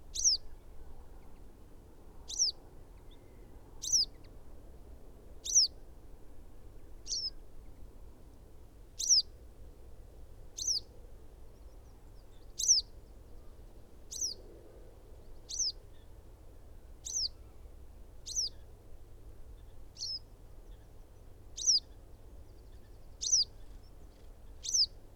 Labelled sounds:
Western Yellow Wagtail (Motacilla flava)